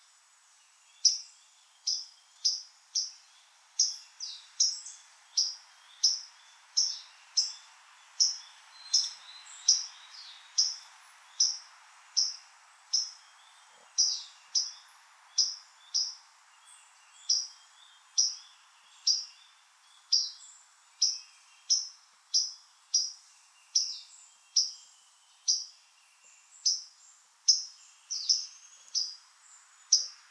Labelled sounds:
Northern Waterthrush (Parkesia noveboracensis)
- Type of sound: call
- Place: Parque Natural Metropolitano, Panama-city, Panama
- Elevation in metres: 90
- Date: 2023-12-02 09:54